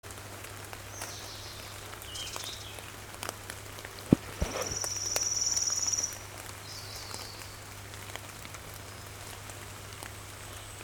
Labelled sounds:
Pale-legged Leaf Warbler (Phylloscopus tenellipes)
- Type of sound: song
- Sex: male
- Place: Gornyy Khutor, Chernigovskiy rayon, Primorskiy kray, Russian Federation
- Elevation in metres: 180
- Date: 2015-05-10 07:30